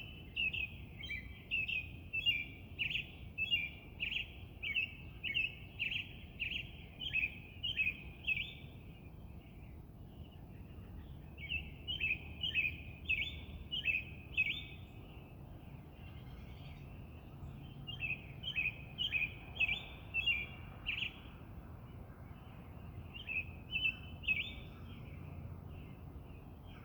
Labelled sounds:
American Robin (Turdus migratorius)